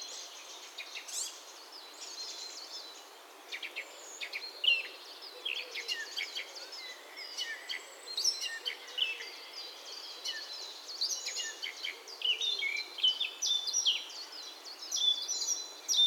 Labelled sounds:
Eurasian Blackcap (Sylvia atricapilla)
- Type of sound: song